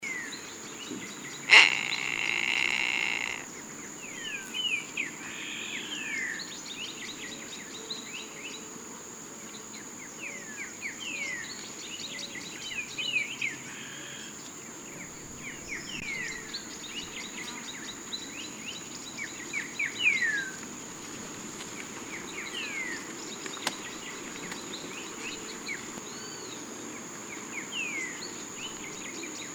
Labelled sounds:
Black-collared Hawk (Busarellus nigricollis)
- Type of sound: call
- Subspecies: nigricollis
- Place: Passo do Lontra, Pantanal de Miranda, MS, Brazil
- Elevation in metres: 90
- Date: 2000-01-14 07:56
- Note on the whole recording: Single bird perched on tree in marsh